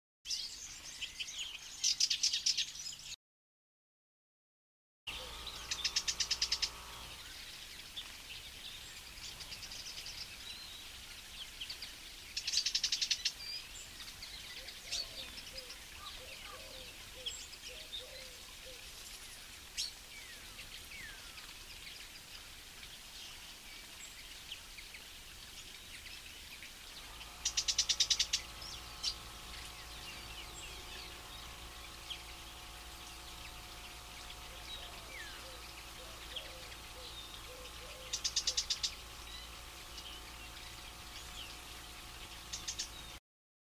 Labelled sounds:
Sardinian Warbler (Curruca melanocephala)
- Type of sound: call